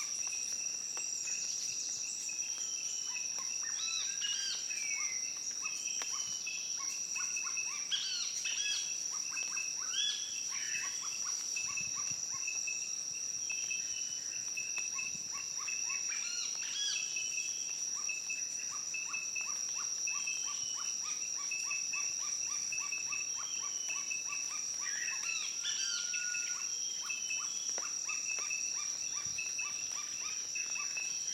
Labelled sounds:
Black Dwarf Hornbill (Horizocerus hartlaubi)